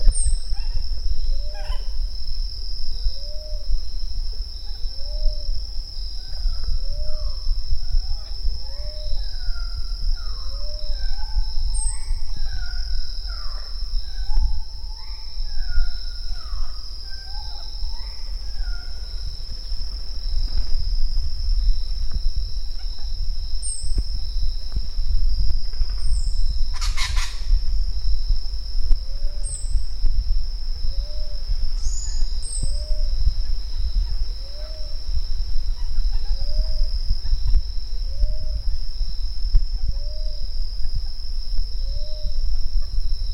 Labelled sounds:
Little Cuckoo-Dove (Macropygia ruficeps)
- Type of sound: song
- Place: Matawai La Pawu, East Sumba Regency, East Nusa Tenggara, Indonesia
- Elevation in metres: 900
- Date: 2014-08-02 17:08
- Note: These birds are currently subsumed under Little Cuckoo-dove but this bird is considered a seperate, yet undescribed species (Eucalypt Cuckoo-dove) by Eaton et all - Birds of the Indonesian Archipelago (2016). Occurs on Sumba, Timor, Alor and Pantar and presumably also Wetar. Vocally very different from Little Cuckoo-dove